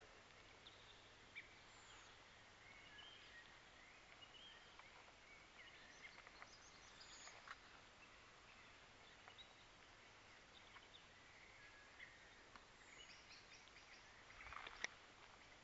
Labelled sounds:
Redwing (Turdus iliacus)
- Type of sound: flight call
- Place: Poretskiy rayon, Chuvashia, Russian Federation
- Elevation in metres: 80
- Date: 2013-04-20 20:30